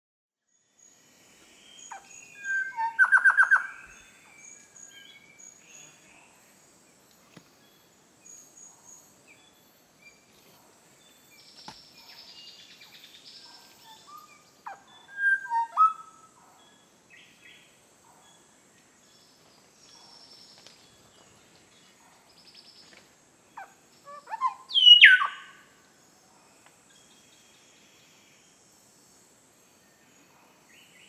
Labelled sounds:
Sepik-Ramu Shrikethrush (Colluricincla tappenbecki)
- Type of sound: song
- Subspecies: tappenbecki
- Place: Frieda River Plains, East Sepik Province, Papua New Guinea
- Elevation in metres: 50
- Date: 2010-06-10 09:00